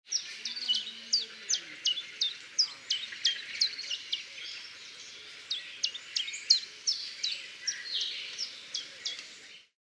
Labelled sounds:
Common Chiffchaff (Phylloscopus collybita)
- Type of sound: song
- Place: Lake Awassa, Ethiopia
- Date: 2015-12-17 11:00